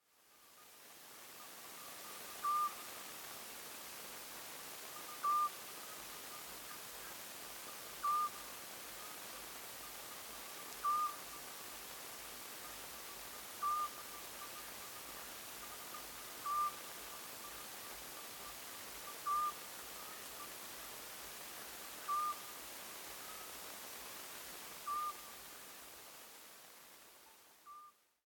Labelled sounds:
Eurasian Scops Owl (Otus scops)
- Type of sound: song
- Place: Serra de Tramuntana (near Orient), Illes Balears, Illes Balears, Spain
- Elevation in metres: 460
- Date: 2022-06-27 03:30
- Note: Recorded on unattended audiomoth High pass filter 300Hz